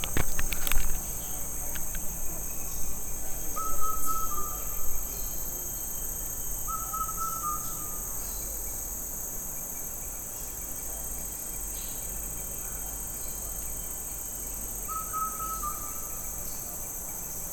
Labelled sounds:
Indian Cuckoo (Cuculus micropterus)
- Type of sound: call
- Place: Temburong Forest, Brunei
- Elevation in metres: 20
- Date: 2019-03-29 17:00